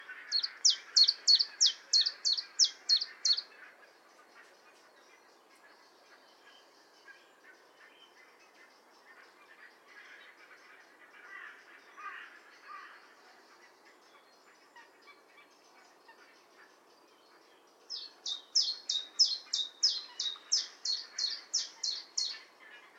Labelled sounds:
Common Chiffchaff (Phylloscopus collybita)
- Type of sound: song
- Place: Hensies, Hainaut, Wallonie, Belgium
- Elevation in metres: 20
- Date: 2021-03-07 09:10